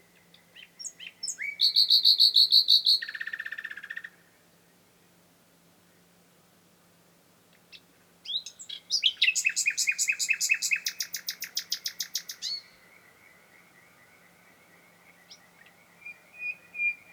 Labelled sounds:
Common Nightingale (Luscinia megarhynchos)
- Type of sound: song